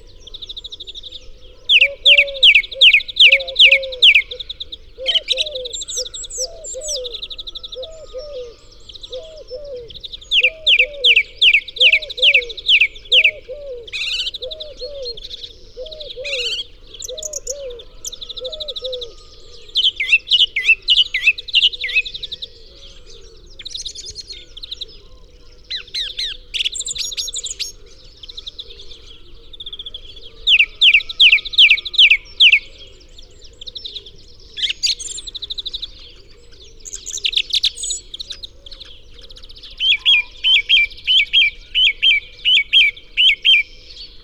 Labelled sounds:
Song Thrush (Turdus philomelos)
- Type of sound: song